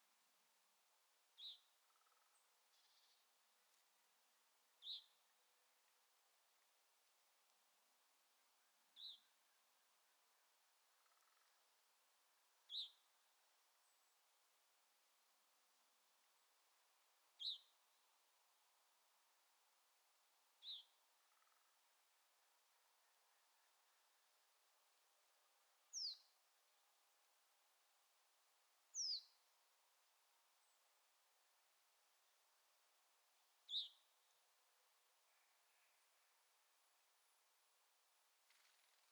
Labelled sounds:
Common Reed Bunting (Emberiza schoeniclus)
- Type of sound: call